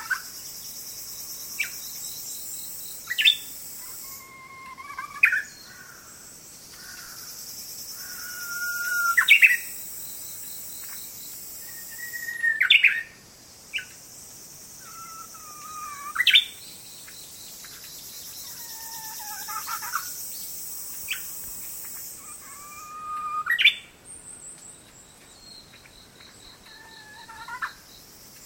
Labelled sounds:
Japanese Bush Warbler (Horornis diphone)
- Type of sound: song